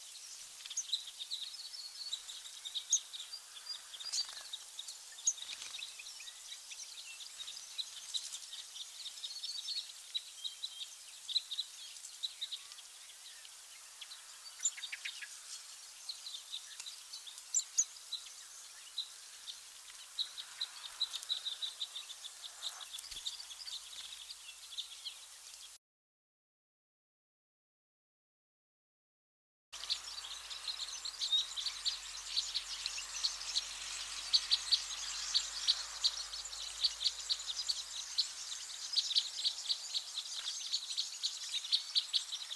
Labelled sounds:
Red Crossbill (Loxia curvirostra)